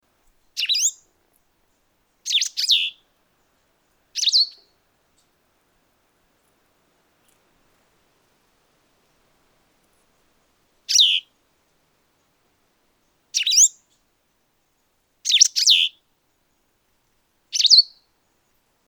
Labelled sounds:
Yellow-winged Vireo (Vireo carmioli)
- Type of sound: song
- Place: Providencia Road, Cerro de la Muerte, San Jose, Costa Rica
- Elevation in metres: 2900
- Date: 2011-02-08 17:30